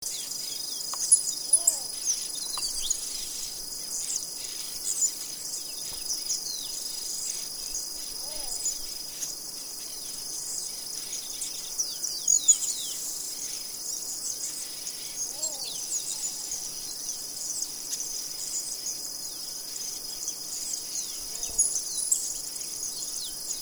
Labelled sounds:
Crested Doradito (Pseudocolopteryx sclateri)
- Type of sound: song
- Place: Montanha, Espírito Santo, Brazil
- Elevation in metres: 190
- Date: 2018-02-27 15:00
- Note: FCF2417 - Fonoteca Casa da Floresta